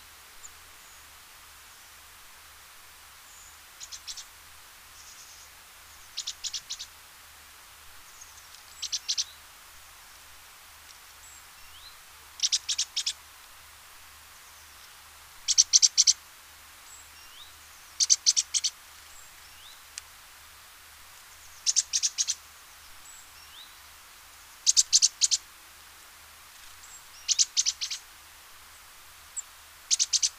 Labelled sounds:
Great Tit (Parus major)